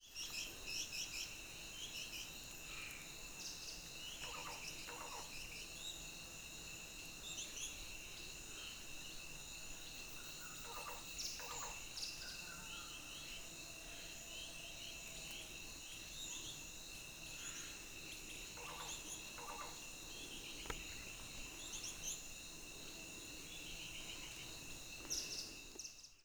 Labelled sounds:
Rufous-bellied Helmetshrike (Prionops rufiventris)
- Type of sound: call
- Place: Ouesso, Sangha, Congo (Brazzaville)
- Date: 2019-10-06 08:00